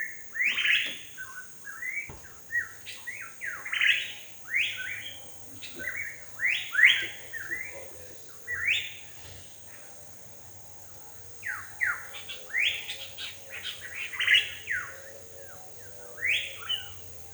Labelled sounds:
Northern Variable Pitohui (Pitohui kirhocephalus)